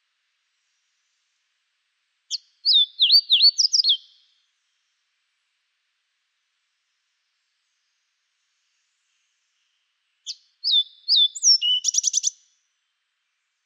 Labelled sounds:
Sooty Fox Sparrow (Passerella unalaschcensis)